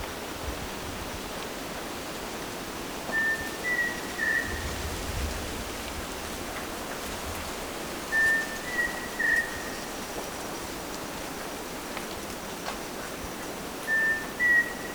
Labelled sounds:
Pheasant Cuckoo (Dromococcyx phasianellus)
- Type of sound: song